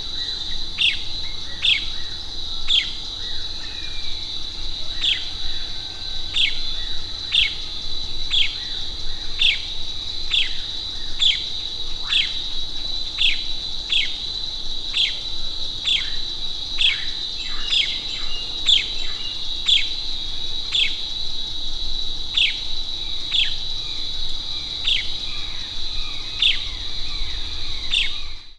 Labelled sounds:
Boat-billed Flycatcher (Megarynchus pitangua)
- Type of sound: dawn song